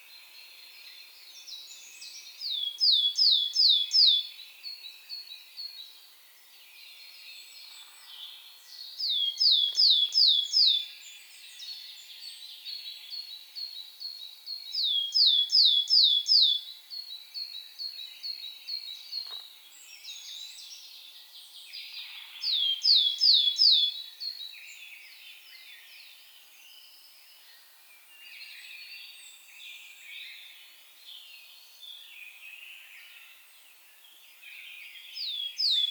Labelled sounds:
Willow Tit (Poecile montanus)